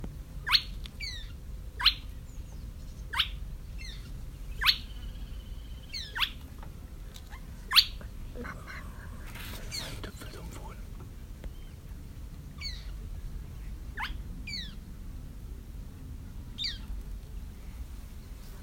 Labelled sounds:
Spotted Crake (Porzana porzana)
- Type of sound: begging call, call
- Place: Rieselfelder, Münster, Nordrhein-Westfalen, Germany
- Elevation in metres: 50
- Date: 2018-08-02 10:30
- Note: adult with pulli